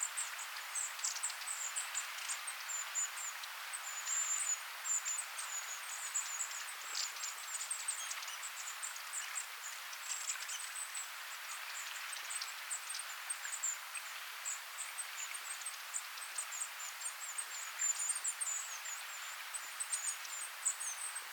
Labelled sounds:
Long-tailed Tit (Aegithalos caudatus)